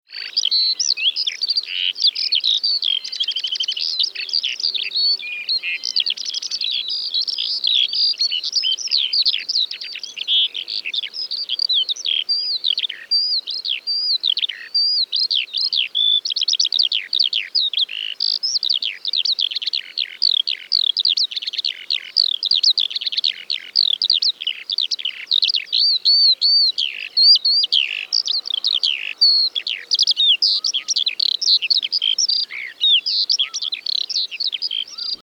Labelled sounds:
Eurasian Skylark (Alauda arvensis)
- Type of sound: song
- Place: Ryholm, Västergötland, Sweden
- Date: 2009-06-12